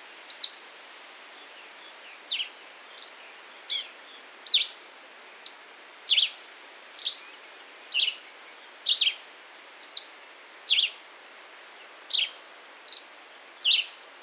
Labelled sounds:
Yellow-green Vireo (Vireo flavoviridis)
- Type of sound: song